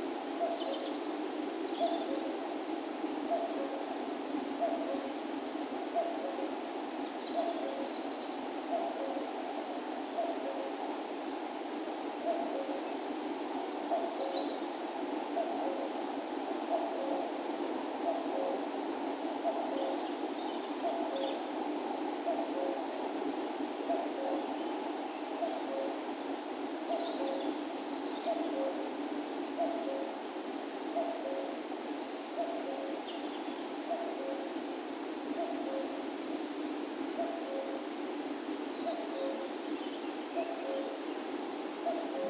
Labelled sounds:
Common Cuckoo (Cuculus canorus)
- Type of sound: song